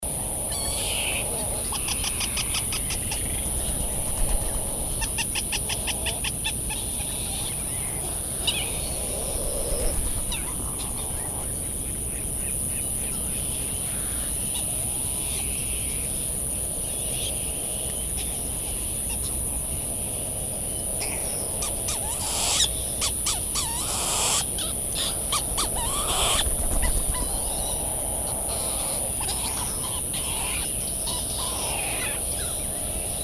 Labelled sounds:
Bonin Petrel (Pterodroma hypoleuca)
- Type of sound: call, flight call, song
- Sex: female, male
- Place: Sand Island Midway Atoll, United States
- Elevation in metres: 10
- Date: 2012-03-13 21:40
- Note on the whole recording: Bonin petrel soundscape ... open mic ... plus cricket ... three of five